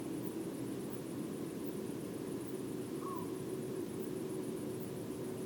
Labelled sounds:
Eurasian Bittern (Botaurus stellaris)
- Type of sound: nocturnal flight call
- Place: Goeree-Overflakkee (near Ooltgensplaat), Goeree-Overflakkee, Zuid-Holland, Netherlands
- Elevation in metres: 0
- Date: 2021-09-06 00:23